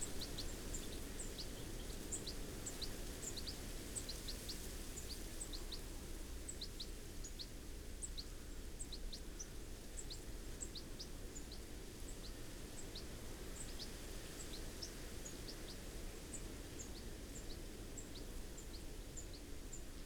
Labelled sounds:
European Goldfinch (Carduelis carduelis)